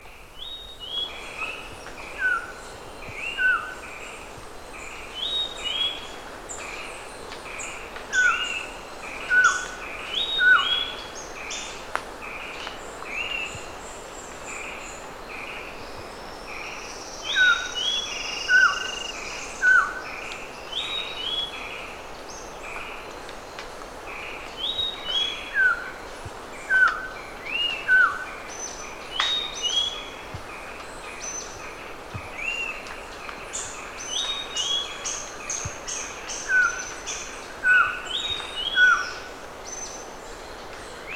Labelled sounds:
Masked Trogon (Trogon personatus)
- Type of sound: song
- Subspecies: personatus
- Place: San Isidro lodge, Napo, Ecuador
- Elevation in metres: 1800
- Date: 2006-02-21 07:30
- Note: ID certainty 100%. (Archiv. tape 194 side A track 18 seq. A)